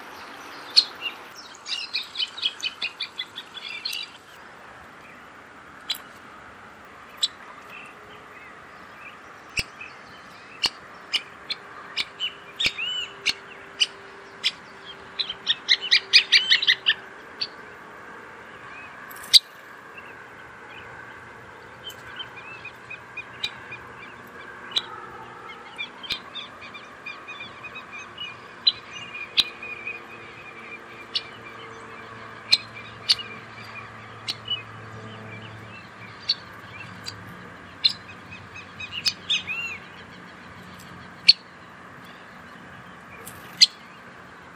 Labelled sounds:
Greater Thornbird (Phacellodomus ruber)
- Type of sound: call, song
- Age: adult
- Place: Setor Samambaia, mata seca, perto da UFG-Agronomia, Goiânia-Goiás, Brazil
- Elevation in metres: 750
- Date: 2021-08-06 7:02